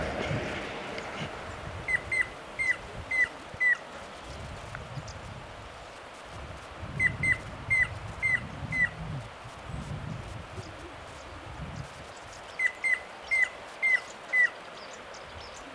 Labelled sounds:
Cajamarca Antpitta (Grallaria cajamarcae)
- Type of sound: song
- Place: Chalhuayacu, Celendín, Cajamarca, Peru
- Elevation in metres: 3500
- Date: 2017-06-29 10:00
- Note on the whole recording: Scrub by the main road, surrounded by pastures. Came very close after playing back his own call, but the bird didn't show up. Weather was partially clouded